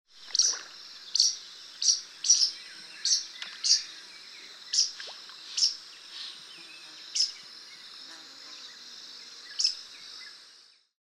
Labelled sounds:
Pied Kingfisher (Ceryle rudis)
- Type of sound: call
- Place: Kasanka National Park, Northern Province, Zambia
- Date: 2016-09-22 17:00